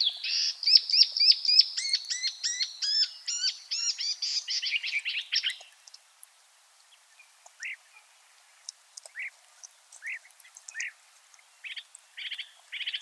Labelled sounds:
Marsh Warbler (Acrocephalus palustris)
- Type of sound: song